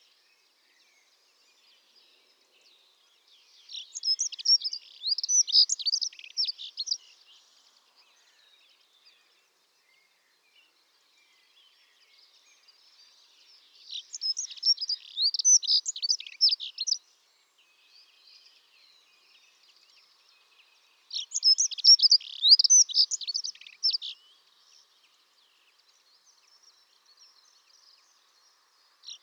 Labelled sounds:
Dunnock (Prunella modularis)
- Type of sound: song